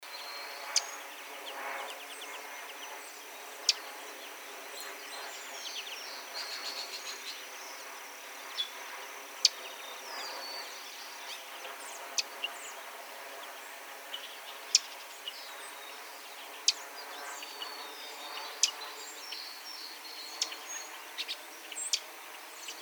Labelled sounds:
Lincoln's Sparrow (Melospiza lincolnii)
- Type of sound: call, subsong
- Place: Springbrook Prairie Forest Preserve, DuPage County, Illinois, United States
- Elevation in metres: 220
- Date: 2016-10-01 09:07